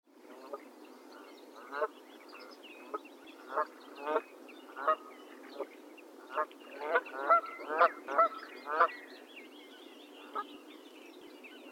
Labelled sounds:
Canada Goose (Branta canadensis)
- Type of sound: call, flight call
- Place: Buytenpark west, Zoetermeer, ZH, Netherlands
- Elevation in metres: -5
- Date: 2014-06-02 06:00